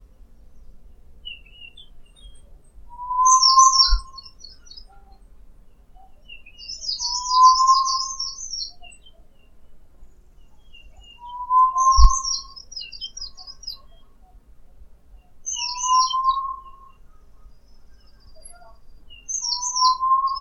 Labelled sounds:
Hill Partridge (Arborophila torqueola)
- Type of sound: call, song
- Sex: male
- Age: adult
- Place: Rudraprayag (near Malkhi), Garhwal Division, Uttarakhand, India
- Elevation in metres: 2400
- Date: 2023-04-14 08:30